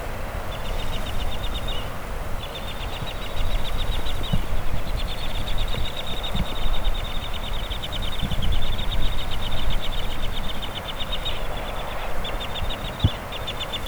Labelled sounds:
White-chinned Petrel (Procellaria aequinoctialis)